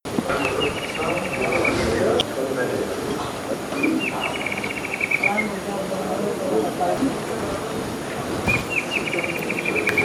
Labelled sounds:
Rufous-margined Antwren (Herpsilochmus rufimarginatus)
- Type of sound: song
- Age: adult
- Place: Itatiaia National Park, Rio de Janeiro, Brazil
- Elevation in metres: 1700
- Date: 2021-09-25 13:15